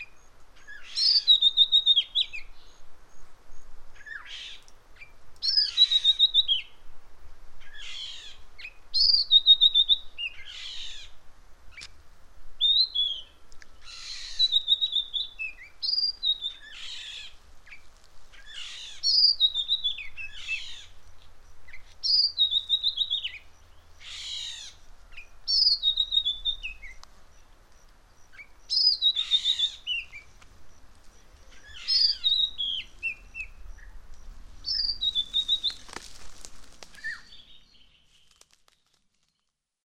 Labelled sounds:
White-browed Scrub Robin (Cercotrichas leucophrys)
- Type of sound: song